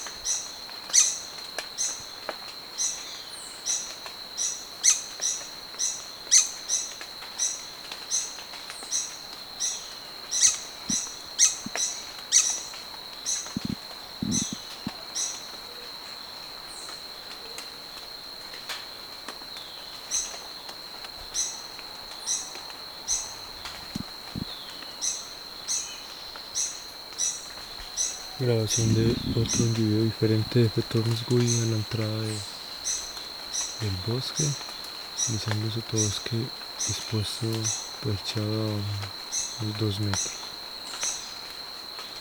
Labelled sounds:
Green Hermit (Phaethornis guy)
- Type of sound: song